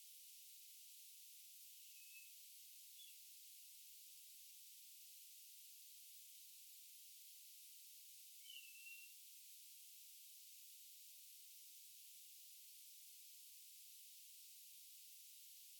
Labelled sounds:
Grey Plover (Pluvialis squatarola)
- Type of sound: nocturnal flight call
- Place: Nijmegen, Nijmegen, Gelderland, Netherlands
- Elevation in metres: 30
- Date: 2020-10-12 00:27